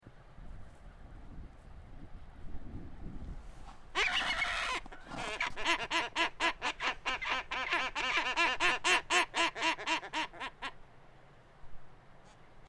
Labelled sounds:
South Polar Skua (Stercorarius maccormicki)
- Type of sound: call
- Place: Svarthamaren, Dronning Maud Land, Antarctica
- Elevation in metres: 1700
- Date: 2008-12-01 12:00
- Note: duet and distress calls